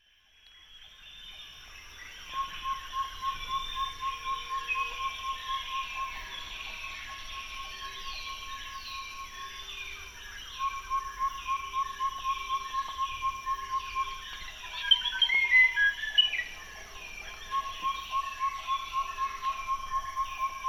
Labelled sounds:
Black-throated Babbler (Stachyris nigricollis)
- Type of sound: song
- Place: Lambir Hills National Park, Sarawak, Malaysia
- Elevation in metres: 170
- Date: 2015-07-15 07:00